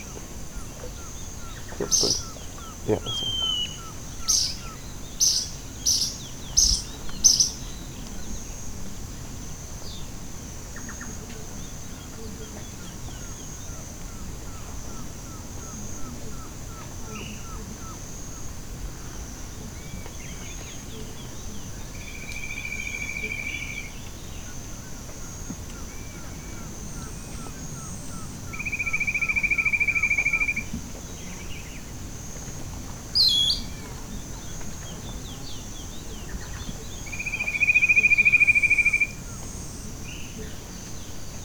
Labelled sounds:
Trilling Gnatwren (Ramphocaenus melanurus)
- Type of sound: song
- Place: Brazil
- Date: 2009-04-14
- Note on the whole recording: track T2082